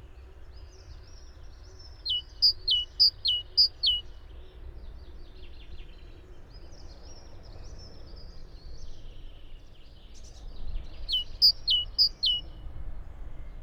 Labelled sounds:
Great Tit (Parus major)
- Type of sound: song